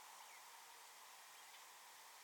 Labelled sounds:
Eurasian Wigeon (Mareca penelope)
- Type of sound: nocturnal flight call
- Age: adult
- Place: Ireland (near Cork), Cork City, County Cork, Ireland
- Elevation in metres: 10
- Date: 2020-04-03 02:30